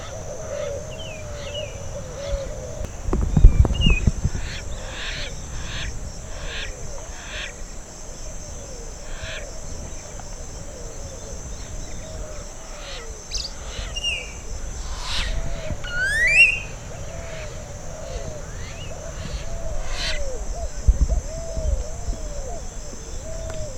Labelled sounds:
Oriole Blackbird (Gymnomystax mexicanus)
- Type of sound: call, song
- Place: Manaus, Amazonas, Brazil
- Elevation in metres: 10
- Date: 2016-10-19 07:30